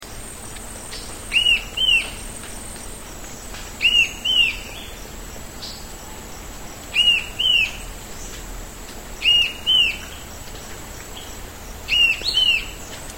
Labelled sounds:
Peruvian Warbling Antbird (Hypocnemis peruviana)
- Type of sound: call
- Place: Hamburgo, Riberalta, Beni, Bolivia
- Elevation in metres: 135
- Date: 1995-06-12 9:30
- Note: After playback. Concerning the underside: I only saw it had a lot of brownish. Inside low, open, muddy forest